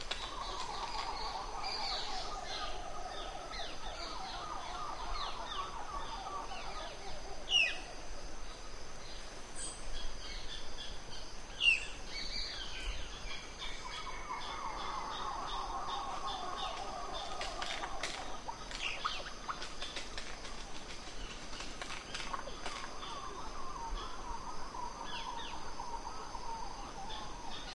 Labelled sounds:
Crested Oropendola (Psarocolius decumanus)
- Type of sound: song